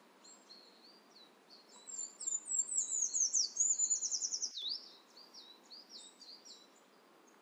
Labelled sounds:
Eurasian Treecreeper (Certhia familiaris)
- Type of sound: song
- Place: Oder-Spree (near Tauche), Brandenburg, Germany
- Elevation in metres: 60
- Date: 2021-09-25 08:21